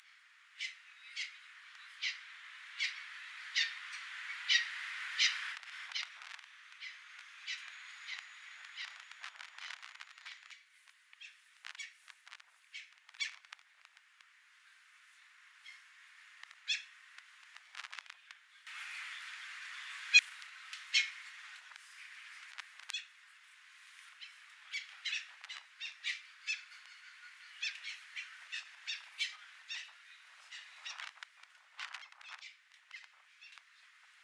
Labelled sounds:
Dolphin Gull (Leucophaeus scoresbii)
- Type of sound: call
- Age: adult
- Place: Magallanes and Chilean Antarctica, Chile
- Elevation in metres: 0
- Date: 2023-11-02 13:00
- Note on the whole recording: Calls from small group of four or five individuals perched on the ferry structure while travelling two hours on the Strait of Magellan from Porvenir to Punta Arenas. Cloudy and rainy with moderate winds and temperatures about 5 degrees C